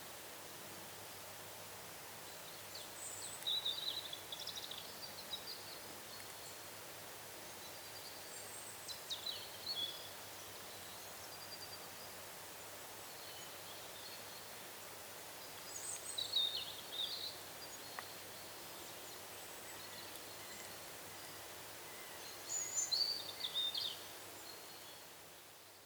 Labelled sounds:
Middle Spotted Woodpecker (Dendrocoptes medius)
- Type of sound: song